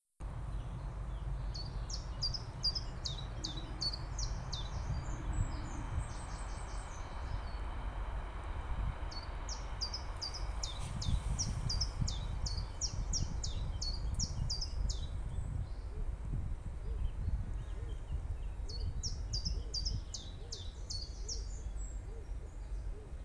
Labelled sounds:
Common Chiffchaff (Phylloscopus collybita)
- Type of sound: song
- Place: Wormwood Scrubs, Greater London, England, United Kingdom
- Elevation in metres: 20
- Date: 2019-03-30 10:30
- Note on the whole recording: No filters or equalization used. Some noise removed, but the recording is otherwise unaltered. Weather: Conditions were good with blue sky and some warm sunshine. Very little wind. A bird has been singing in this wooded are for approximately 2 weeks, so is well established on this territory